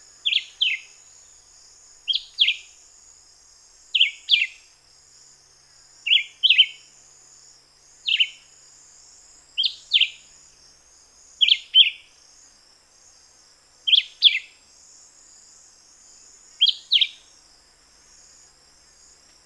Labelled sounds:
Black-whiskered Vireo (Vireo altiloquus)
- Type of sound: song